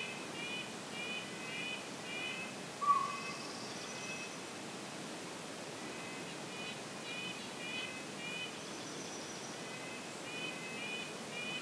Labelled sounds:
Northern Pygmy Owl (Glaucidium californicum)
- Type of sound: call